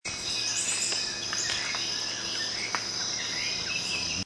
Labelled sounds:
Golden-crowned Manakin (Lepidothrix vilasboasi)
- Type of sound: call
- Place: Novo Progresso, Pará, Brazil
- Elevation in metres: 70
- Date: 2008-08-28 08:00
- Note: Land forest. A poor recording, unfortunately. Virtualy identical to calls of snow-capped and other Lepidothrix